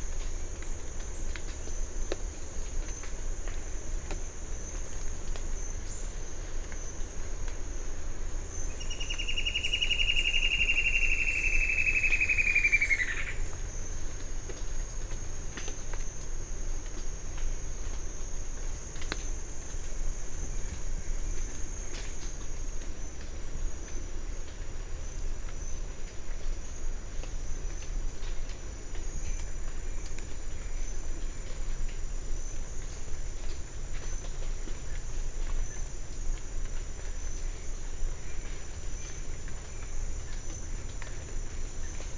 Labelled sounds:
White-browed Antbird (Myrmoborus leucophrys)
- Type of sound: song